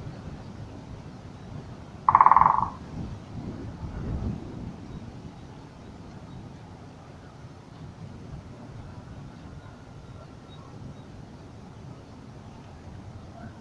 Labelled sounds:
Great Spotted Woodpecker (Dendrocopos major)
- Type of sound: drumming